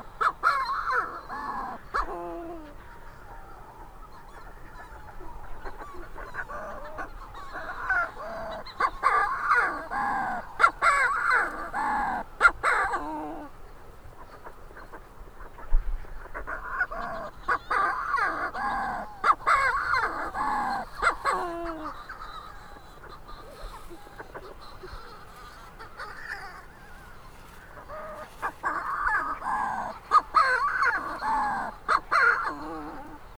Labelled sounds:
Manx Shearwater (Puffinus puffinus)
- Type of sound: call